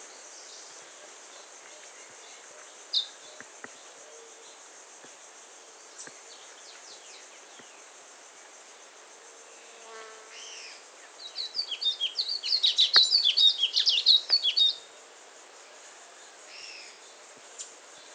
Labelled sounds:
Grey Seedeater (Sporophila intermedia)
- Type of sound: song